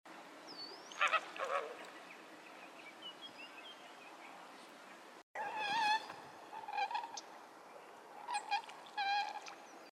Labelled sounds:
Common Gallinule (Gallinula galeata)
- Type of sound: call
- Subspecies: cachinnans
- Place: San José del Cabo, Los Cabos, Baja California Sur, Mexico
- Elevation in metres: 20
- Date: 2019-02-22 10:05